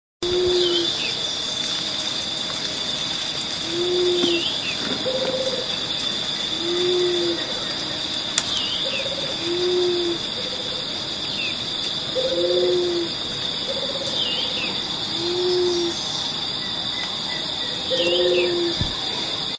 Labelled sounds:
Ruddy Quail-Dove (Geotrygon montana)
- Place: PROCOSARA, PN San Rafael, Paraguay
- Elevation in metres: 200
- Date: 2006-11-12 05:36